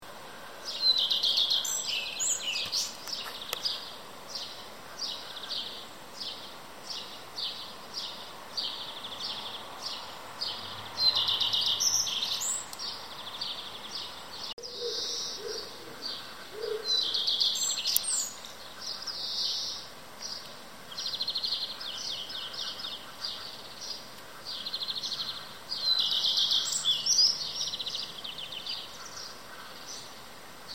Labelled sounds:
Common Redstart (Phoenicurus phoenicurus)
- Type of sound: song
- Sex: male
- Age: adult
- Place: Chalon-sur-Saône, Saône-et-Loire, Bourgogne-Franche-Comté, France
- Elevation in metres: 190
- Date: 2020-04-13 07:00